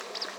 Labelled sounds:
Eurasian Skylark (Alauda arvensis)
- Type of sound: aberrant, call, flight call
- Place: Mas Chauvet / ISTRES, France
- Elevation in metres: 30
- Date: 2021-11-21 10:00